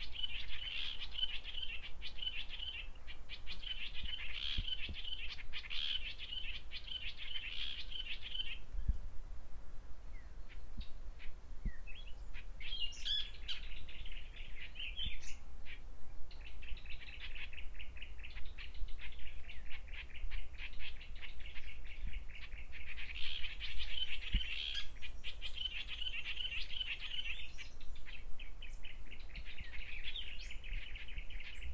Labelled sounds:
Cape Batis (Batis capensis)